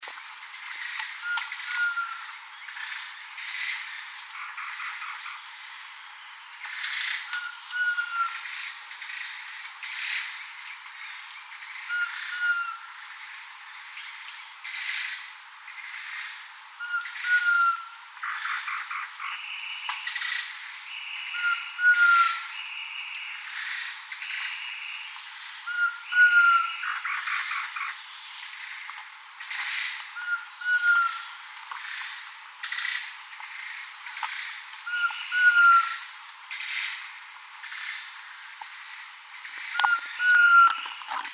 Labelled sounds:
Ochre-striped Antpitta (Grallaria dignissima)
- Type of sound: call, song
- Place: Providencia Trail, Parque Nacional Yasuni, Orellana, Ecuador
- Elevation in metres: 250
- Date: 2009-07-05 10:40
- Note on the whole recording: Response to whistled imitation from a bird on ground in humid terra firme forest with moderate understory near treefall gap. Stands more upright than most Grallarias I know. Note rattle at 0:04 and 0:18, etc